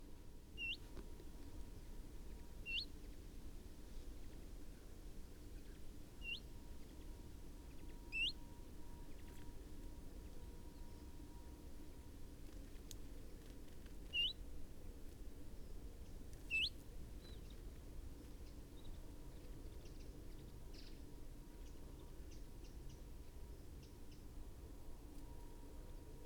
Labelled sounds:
Willow Warbler (Phylloscopus trochilus)
- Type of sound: bill snap, call
- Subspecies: trochilus
- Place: Ryedale District, (near Helperthorpe), North Yorkshire, England, United Kingdom
- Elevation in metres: 80
- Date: 2019-08-12 06:53